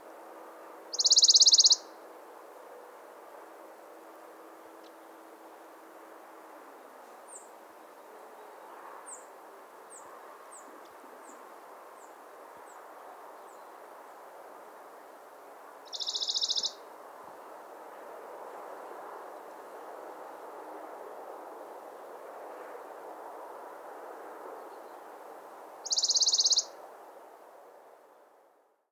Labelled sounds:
Western Bonelli's Warbler (Phylloscopus bonelli)
- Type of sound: song
- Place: Leuk, Leuk, Wallis, Switzerland
- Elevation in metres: 700
- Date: 2021-04-21 09:00